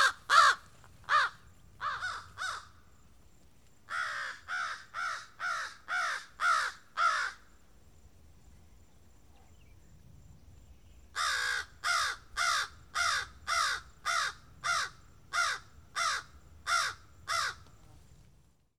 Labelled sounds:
American Crow (Corvus brachyrhynchos)
- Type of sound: song